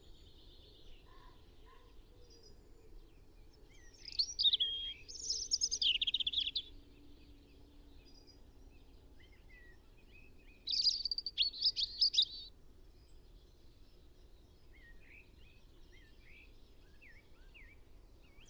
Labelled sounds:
European Robin (Erithacus rubecula)
- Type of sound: song